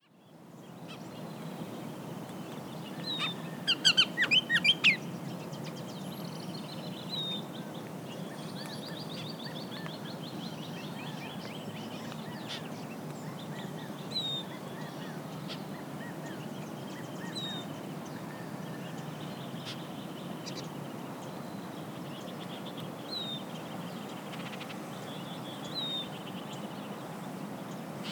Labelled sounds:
Bullock's Oriole (Icterus bullockii)
- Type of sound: call, song
- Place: Santa Barbara, California, Inspiration Point Trail, United States
- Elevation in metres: 300
- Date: 2018-04-23 07:47